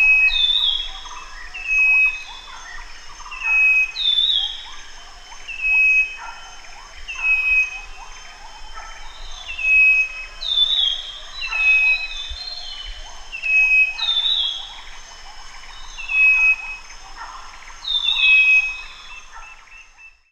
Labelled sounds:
Striped Wren-Babbler (Kenopia striata)
- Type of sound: song